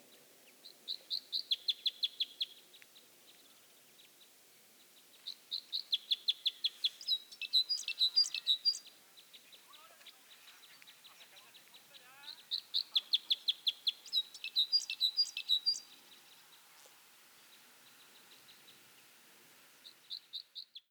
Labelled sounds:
Red Crossbill (Loxia curvirostra)
- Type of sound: song